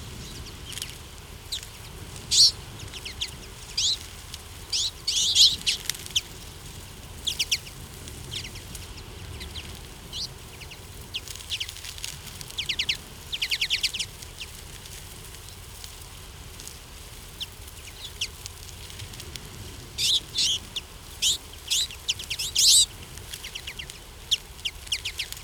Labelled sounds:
Twite (Linaria flavirostris)
- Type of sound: call